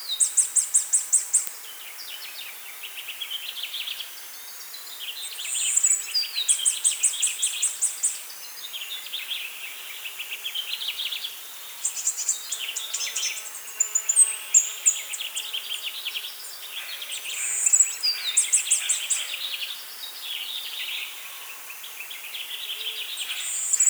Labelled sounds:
Slate-colored Seedeater (Sporophila schistacea)
- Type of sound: song